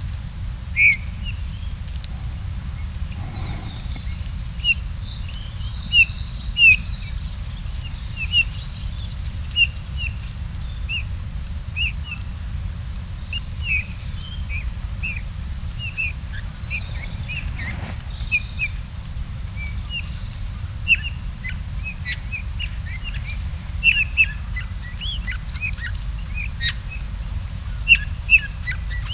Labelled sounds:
Eurasian Bullfinch (Pyrrhula pyrrhula)